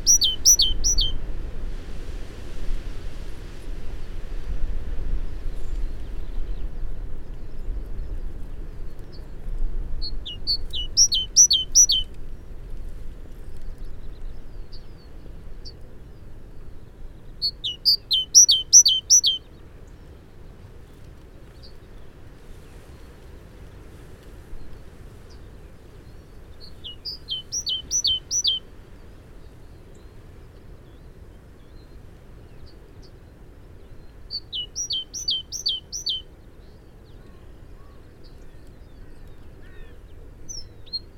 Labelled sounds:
Great Tit (Parus major)